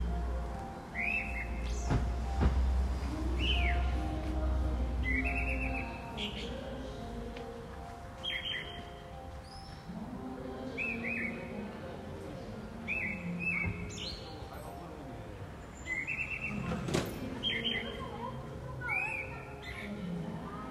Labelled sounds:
Black-breasted Thrush (Turdus dissimilis)
- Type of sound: imitation, song
- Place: Nanmenxincun, Dali, Yunnan, China
- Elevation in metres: 2100
- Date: 2022-04-09 19:57
- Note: Mimicking large hawk-cuckoo